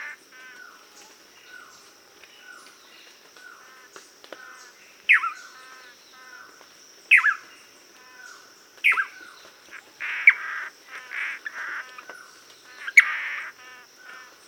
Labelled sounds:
Blue Manakin (Chiroxiphia caudata)